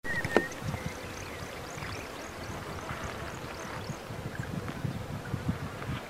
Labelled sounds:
White-winged Fairywren (Malurus leucopterus)
- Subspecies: leuconotus
- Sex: male
- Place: Gluepot, South Australia, Australia
- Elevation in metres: 70
- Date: 2014-09-21 07:30